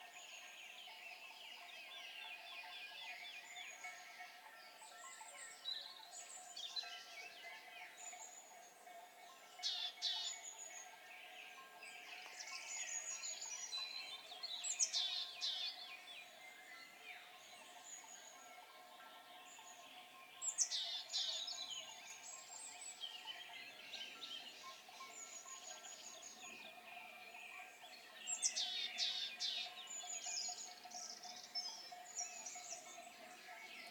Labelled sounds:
Willow Tit (Poecile montanus)
- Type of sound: call